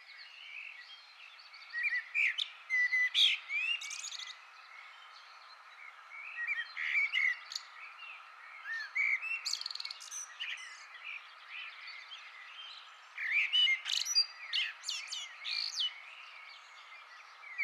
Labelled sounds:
Common Blackbird (Turdus merula)